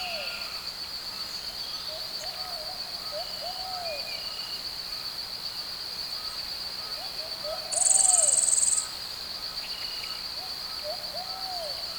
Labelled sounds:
Yellow-faced Grassquit (Tiaris olivaceus)
- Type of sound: song